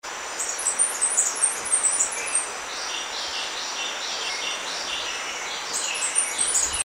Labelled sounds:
Orange-billed Sparrow (Arremon aurantiirostris)
- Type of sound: song
- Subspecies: aurantiirostris
- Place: Bosque del Rio Tigre Lodge, Osa Peninsula, Costa Rica
- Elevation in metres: 100
- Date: 2012-06-30